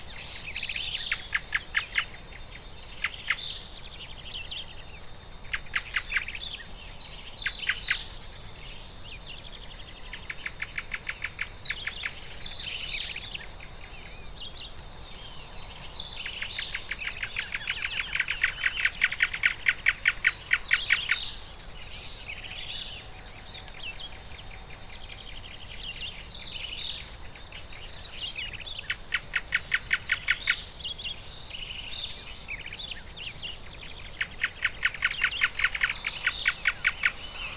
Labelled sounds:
Serra Antwren (Formicivora serrana)
- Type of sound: song
- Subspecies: littoralis
- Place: Arraial do Cabo, Rio de Janeiro, Brazil
- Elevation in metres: 0
- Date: 2004-07-27 07:45
- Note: ID certainty 100%. (Archiv. tape 324 side B track 31 seq. B)